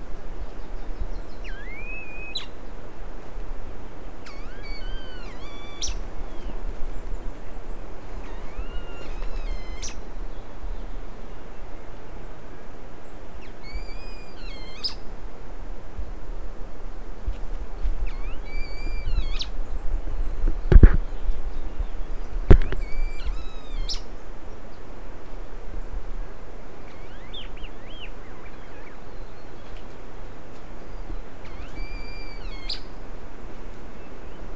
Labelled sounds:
Strong-billed Woodcreeper (Xiphocolaptes promeropirhynchus)